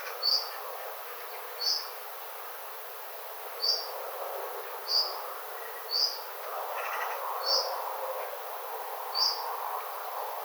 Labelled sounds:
Semicollared Flycatcher (Ficedula semitorquata)